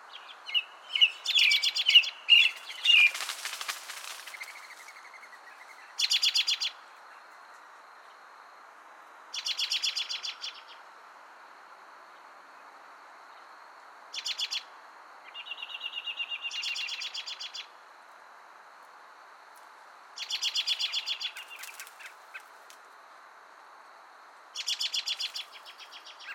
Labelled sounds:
American Robin (Turdus migratorius)